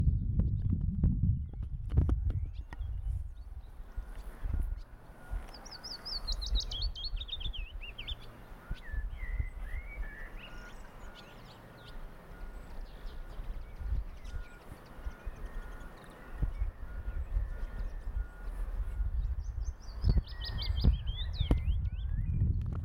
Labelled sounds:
Willow Warbler (Phylloscopus trochilus)
- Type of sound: song
- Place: Cork, County Cork, Ireland
- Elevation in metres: 40
- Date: 2017-05-02 16:00